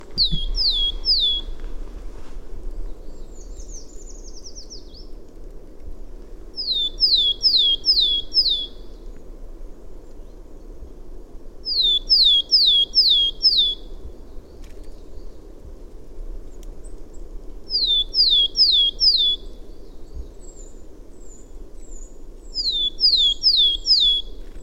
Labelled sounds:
Willow Tit (Poecile montanus)
- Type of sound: song
- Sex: male
- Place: Ljungsjömåla, Blekinge län, Sweden
- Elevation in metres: 120
- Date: 2022-03-07 09:40